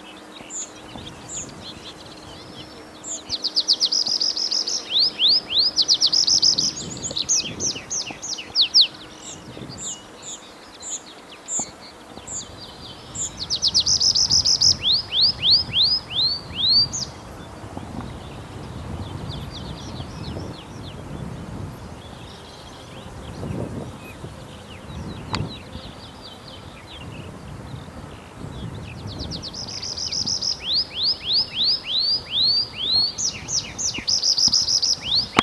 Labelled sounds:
Tree Pipit (Anthus trivialis)